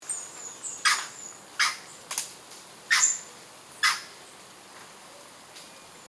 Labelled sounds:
Jamaican Woodpecker (Melanerpes radiolatus)
- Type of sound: call
- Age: adult
- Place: Hotel Mockingbird Hill, Drapers, Portland Parish, Jamaica
- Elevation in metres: 130
- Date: 2023-02-12 16:00
- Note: About 10m away in manicured hotel grounds surrounded by lowland rainforest